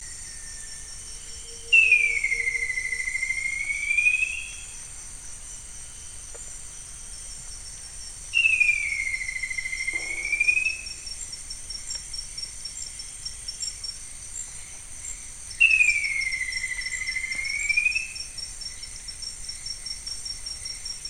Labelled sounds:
Rufous-capped Antthrush (Formicarius colma)